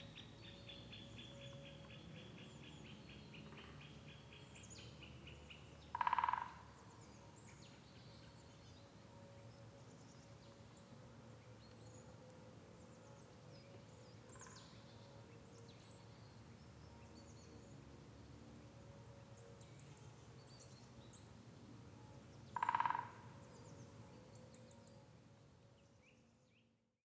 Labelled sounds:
Great Spotted Woodpecker (Dendrocopos major)
- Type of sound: drumming